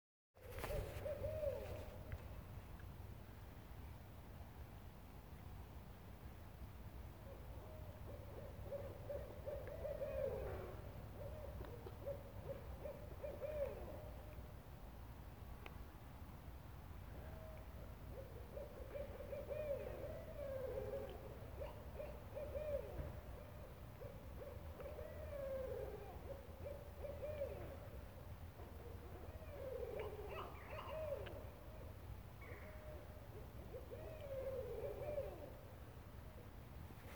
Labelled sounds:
Barred Owl (Strix varia)
- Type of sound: call
- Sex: female, male
- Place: Franklin Township (near Indianapolis), Marion County, Indiana, United States
- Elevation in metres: 240
- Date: 2019-03-03 10:30
- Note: Same pair of Barred Owls as in Recording XC462420. Assuming both male and female voices. The owls were in a park with open spaces near a wooded area. The owls were moving through out the park but mostly staying in the woods. Recording was not modified